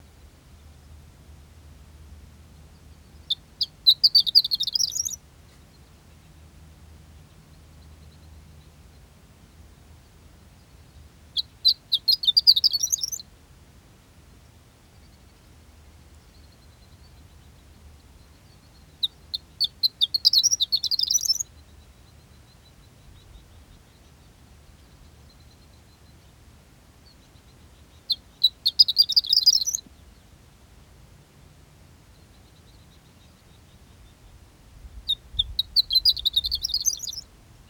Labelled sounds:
Horned Lark (Eremophila alpestris)
- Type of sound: song
- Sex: male
- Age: adult
- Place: Sunnyslope, Chelan County, Washington, United States
- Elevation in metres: 1300
- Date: 2022-06-05 11:55
- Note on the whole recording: Recording normalized to -3dB. Beginning and end trimmed to remove noises by the recordist but otherwise no modifications